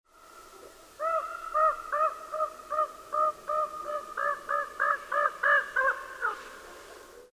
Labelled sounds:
Northern Raven (Corvus corax)
- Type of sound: begging call
- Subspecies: corax
- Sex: female, male
- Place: Gmina Leoncin (near Leoncin), nowodworski, mazowieckie, Poland
- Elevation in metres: 70
- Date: 2016-03-06 16:30
- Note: Most of calls - female